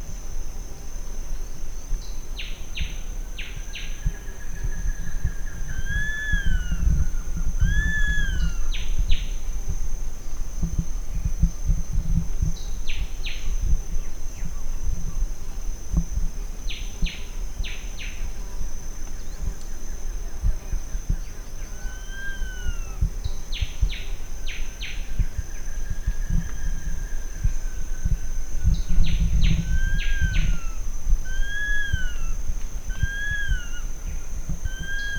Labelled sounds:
Long-billed Woodcreeper (Nasica longirostris)
- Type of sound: song